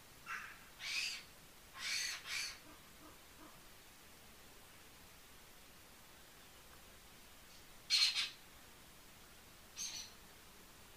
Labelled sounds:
Lesser Kestrel (Falco naumanni)